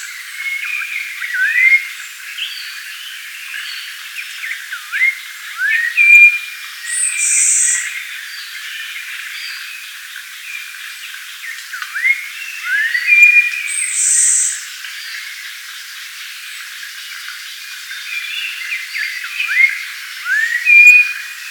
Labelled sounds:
Tanzanian Illadopsis (Illadopsis distans)
- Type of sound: song